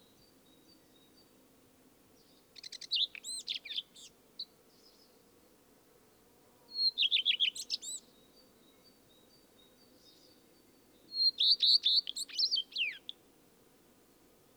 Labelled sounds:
Common Redstart (Phoenicurus phoenicurus)
- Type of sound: song